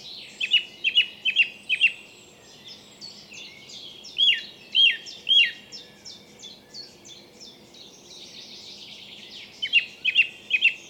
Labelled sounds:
Song Thrush (Turdus philomelos)
- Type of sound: song